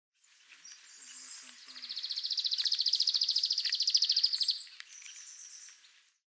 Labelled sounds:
Sikkim Treecreeper (Certhia discolor)
- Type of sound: song
- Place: Lower Mandala road, Arrunachal Pradesh, India
- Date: 2018-04-05 15:00